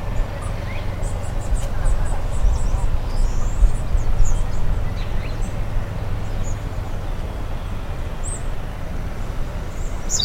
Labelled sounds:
Black-faced Grassquit (Melanospiza bicolor)
- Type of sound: song